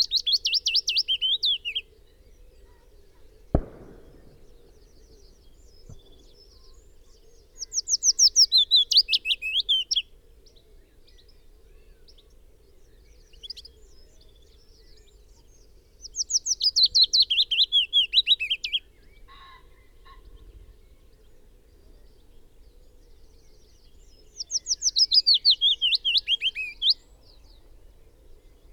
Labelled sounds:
Willow Warbler (Phylloscopus trochilus)
- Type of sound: song